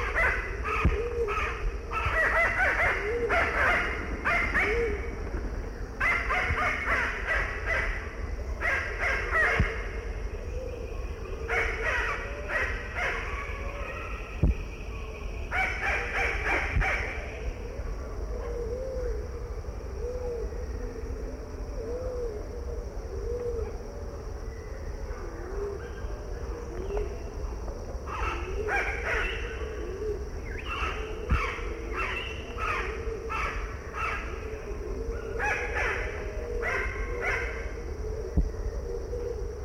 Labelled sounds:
Blue-backed Parrot (Tanygnathus sumatranus)
- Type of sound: call